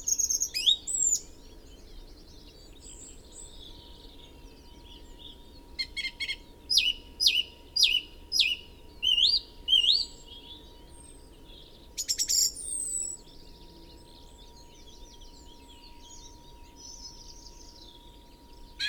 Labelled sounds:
Song Thrush (Turdus philomelos)
- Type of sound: song